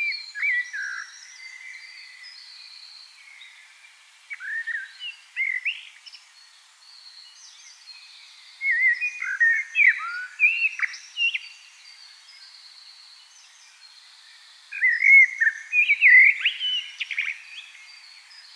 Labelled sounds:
Common Blackbird (Turdus merula)
- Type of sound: song